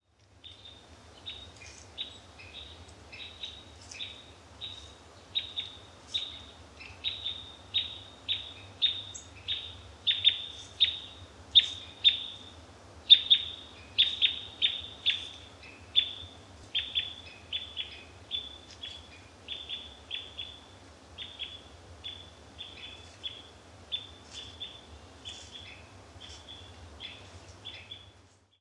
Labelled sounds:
Parrot Crossbill (Loxia pytyopsittacus)
- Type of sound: flight call
- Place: Sönnerstgrundet, Umeå, Västerbottens län, Sweden
- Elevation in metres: 0
- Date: 2023-10-17 14:30
- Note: SNR 49dB (ISO/ITU). Call type N21